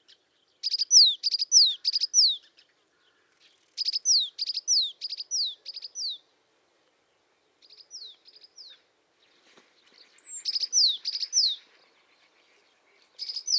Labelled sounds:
Azure Tit (Cyanistes cyanus)
- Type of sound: song